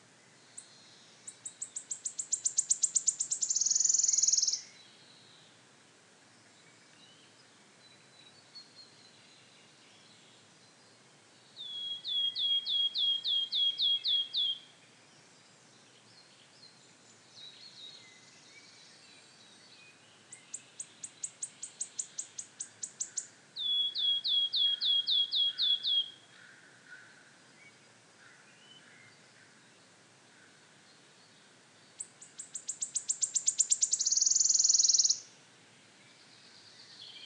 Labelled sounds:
Wood Warbler (Phylloscopus sibilatrix)
- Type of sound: song